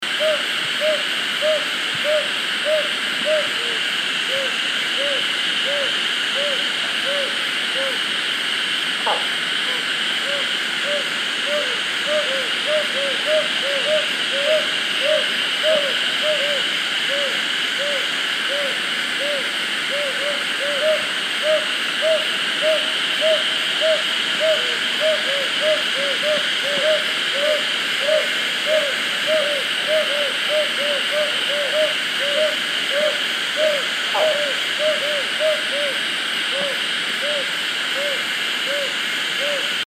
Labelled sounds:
Northern Boobook (Ninox japonica)
- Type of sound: song
- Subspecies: totogo
- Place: Oku area, Kunigami, Okinawa Prefecture, Japan
- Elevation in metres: 190
- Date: 2013-06-13 19:33